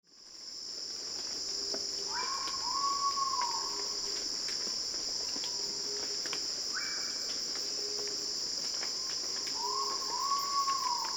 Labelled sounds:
Ivory-breasted Pitta (Pitta maxima)
- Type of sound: song
- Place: Lolobata National Park, Binagara Halmahera, Indonesia
- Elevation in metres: 190
- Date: 2015-01-03 08:01